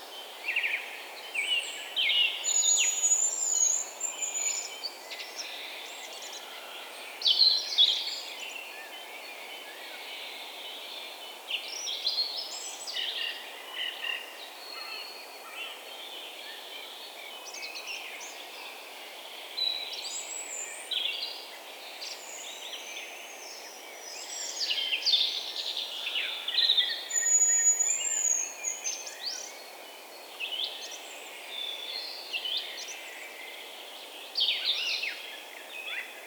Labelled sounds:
Hazel Grouse (Tetrastes bonasia)
- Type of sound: song